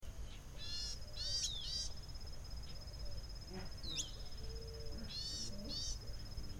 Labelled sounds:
Masked Gnatcatcher (Polioptila dumicola)
- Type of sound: call
- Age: adult
- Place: Colón, Departamento Colón, Entre Ríos, Argentina
- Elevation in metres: 10
- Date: 2020-04-01 14:00